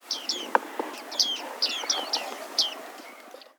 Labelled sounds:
Bearded Reedling (Panurus biarmicus)
- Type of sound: flight call
- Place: Orjaku, Käina laht, Hiiumaa, Estonia
- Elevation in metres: 0
- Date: 2017-04-06 12:31